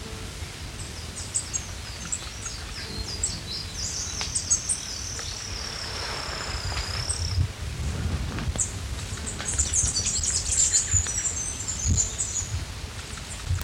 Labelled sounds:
Masked Flowerpiercer (Diglossa cyanea)
- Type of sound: song